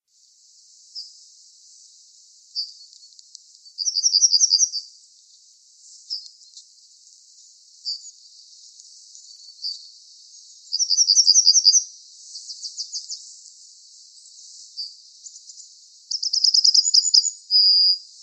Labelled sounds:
Yellowhammer (Emberiza citrinella)
- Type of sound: call, song, song in winter
- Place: Fenken Ravensburg, Baden-Wurttemberg, Germany
- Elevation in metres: 600
- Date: 2014-12-19 08:00